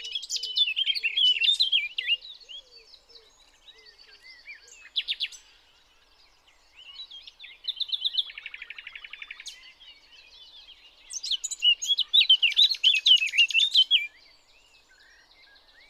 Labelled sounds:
Eurasian Blackcap (Sylvia atricapilla)
- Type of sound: song